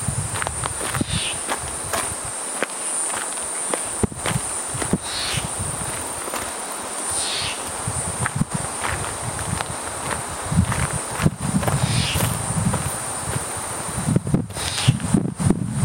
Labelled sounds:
Steller's Jay (Cyanocitta stelleri)
- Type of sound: call, song
- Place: Fince de Santa Theresa del Mogoton, Nueva Segovia, Nicaragua
- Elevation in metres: 1500
- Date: 2021-05-11 11:00